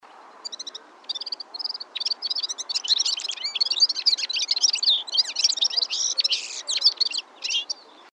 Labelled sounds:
Red-fronted Serin (Serinus pusillus)
- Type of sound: song
- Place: Wulumuqi Shi, Xinjiang Weiwuerzizhiqu, China
- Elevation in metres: 1800
- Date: 2019-05-19 15:30